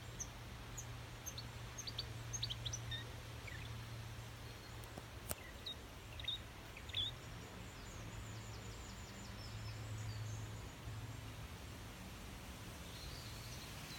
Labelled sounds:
Marsh Warbler (Acrocephalus palustris)